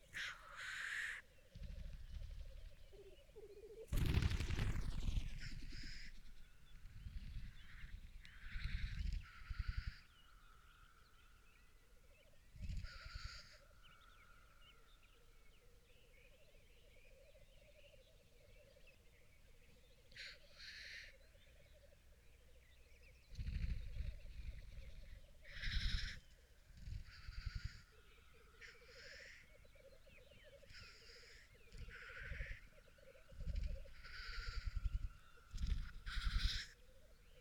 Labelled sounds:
Black Grouse (Lyrurus tetrix)